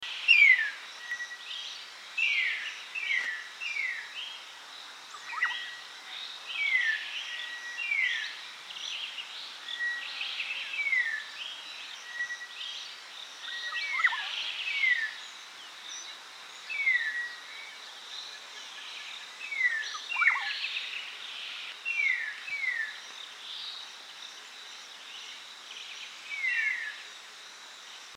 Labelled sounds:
Red-winged Starling (Onychognathus morio)
- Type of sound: call
- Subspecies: morio
- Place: Ebb & Flo area, Wilderness National Park, South Cape DC, Western Cape, South Africa
- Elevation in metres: 20
- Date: 2019-11-15 16:56